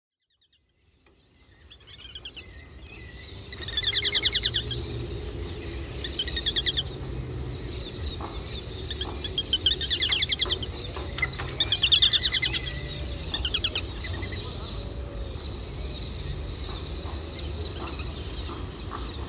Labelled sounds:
Black-bellied Whistling Duck (Dendrocygna autumnalis)
- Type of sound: call
- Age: adult
- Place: Parque Comandante Jacques Cousteau, São Paulo, São Paulo, Brazil
- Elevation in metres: 750
- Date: 2020-10-08 13:47
- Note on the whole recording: A group of 12 birds perched at the ground; approximate distance (~6 m). Recorded with cell phone and homemade parabolic